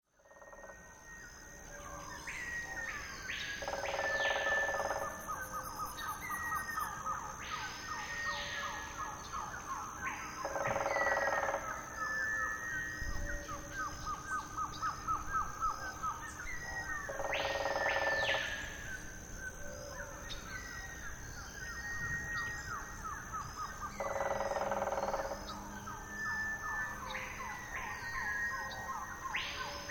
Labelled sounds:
Green-backed Trogon (Trogon viridis)
- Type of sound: song
- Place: La Simplicite, Oost, Para, Suriname
- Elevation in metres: 20
- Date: 2014-03-08 09:00
- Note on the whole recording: Forest edge